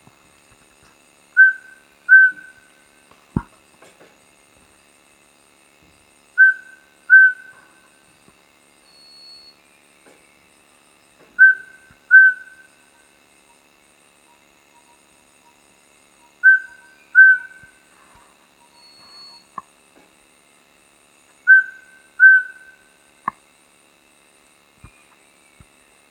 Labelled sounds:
Mountain Scops Owl (Otus spilocephalus)
- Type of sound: call
- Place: Chulabhorn Dam Public Park (near Thung Phra), Khon San District, Chaiyaphum, Thailand
- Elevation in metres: 800
- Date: 2022-01-17 20:00